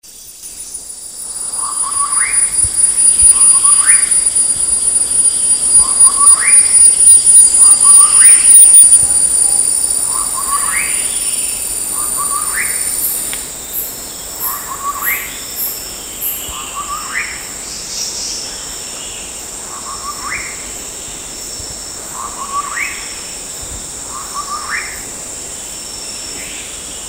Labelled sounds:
Sunda Scimitar Babbler (Pomatorhinus bornensis)
- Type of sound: song
- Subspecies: bornensis
- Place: Borneo Rainforest Lodge, Danum Valley, Sabah, Borneo, Malaysia
- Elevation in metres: 240
- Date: 2009-08-10
- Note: Early morning song? This species heard several times during the day but this song only heard this one morning. Filtered for bug noise